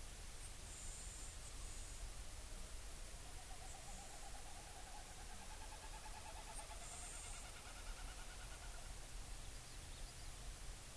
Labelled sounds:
Wilson's Snipe (Gallinago delicata)